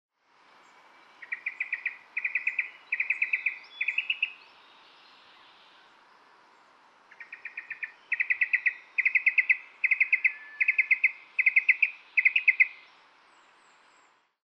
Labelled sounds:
Moustached Tinkerbird (Pogoniulus leucomystax)
- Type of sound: song
- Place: Magamba forest reserve, Tanga, Tanzania
- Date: 2019-11-03 06:00